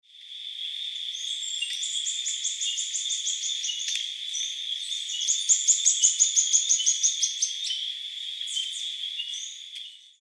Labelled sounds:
Streaked Xenops (Xenops rutilans)
- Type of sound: song
- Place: SFF Otun-Quimbaya, Risaralda, Colombia
- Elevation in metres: 1880
- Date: 2014-02-12 15:30